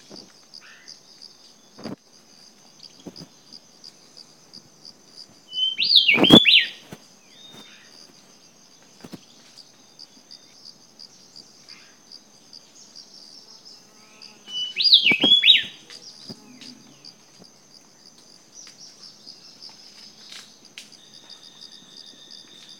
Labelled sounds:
Speckle-breasted Wren (Pheugopedius sclateri)
- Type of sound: song